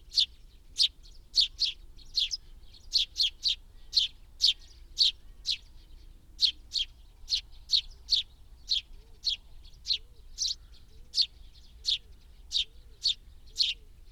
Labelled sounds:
Eurasian Tree Sparrow (Passer montanus)